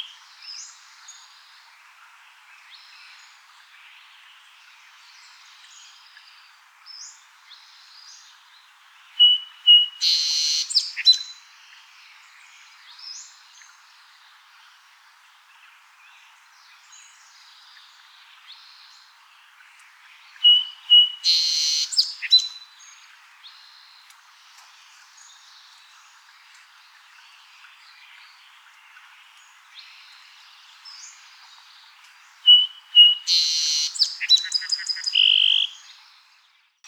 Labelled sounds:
Song Sparrow (Melospiza melodia)
- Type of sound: song